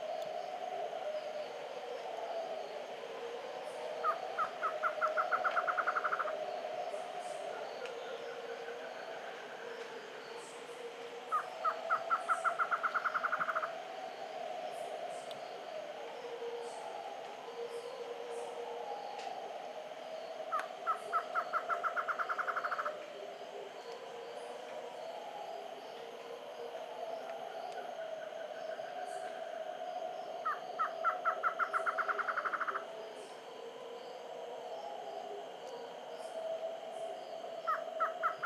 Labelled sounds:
Natterer's Slaty Antshrike (Thamnophilus stictocephalus)
- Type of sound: song